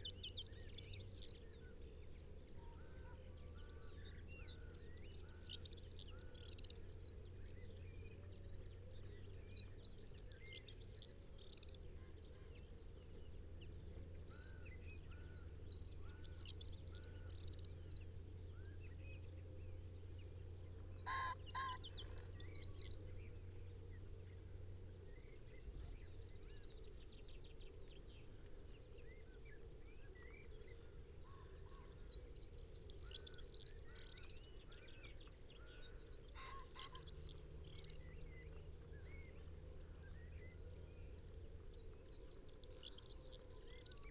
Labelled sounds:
Corn Bunting (Emberiza calandra)
- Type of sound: song